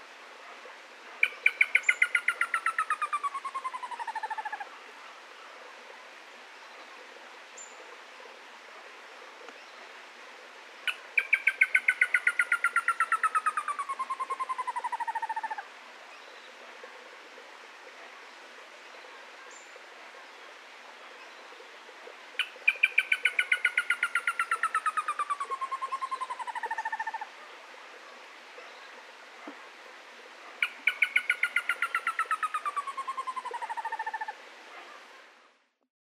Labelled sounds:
Slaty Bristlefront (Merulaxis ater)
- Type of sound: song